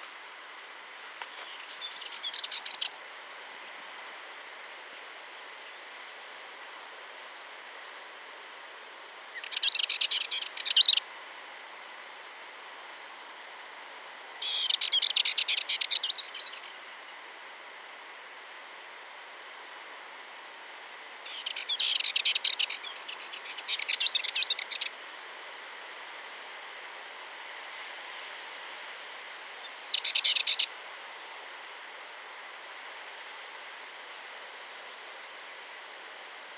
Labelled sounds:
Dartford Warbler (Curruca undata)
- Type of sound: song